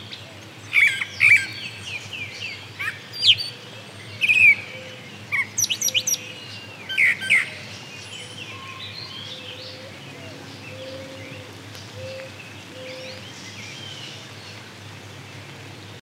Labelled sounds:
Brown Thrasher (Toxostoma rufum)
- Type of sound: song